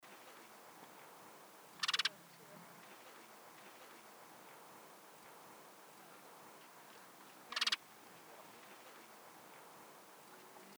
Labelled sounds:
Desert Sparrow (Passer simplex)
- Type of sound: song
- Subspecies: saharae
- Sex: male
- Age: adult
- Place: N Erg Chebbi, Tisserdmine, Errachidia Province, Drâa-Tafilalet, Morocco
- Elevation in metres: 750
- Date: 2022-12-09 16:17